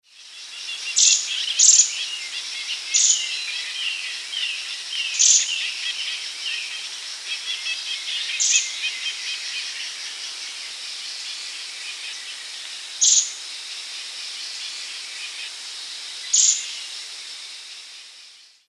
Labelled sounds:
Ochre-breasted Foliage-gleaner (Anabacerthia lichtensteini)
- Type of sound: song
- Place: PN Iguazu-Yacaratia, Misiones, Argentina
- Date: 1994-06-08